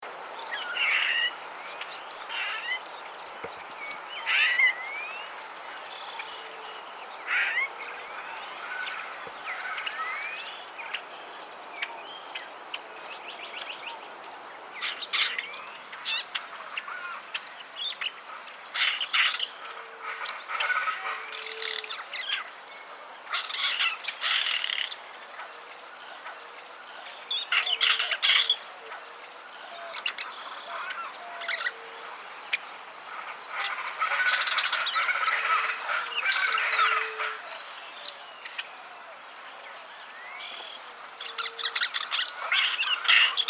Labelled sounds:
Great-tailed Grackle (Quiscalus mexicanus)
- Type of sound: call
- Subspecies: mexicanus
- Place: Cocodrilario de San Blas, Nayarit, Mexico
- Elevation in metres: 20
- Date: 2015-04-11 07:31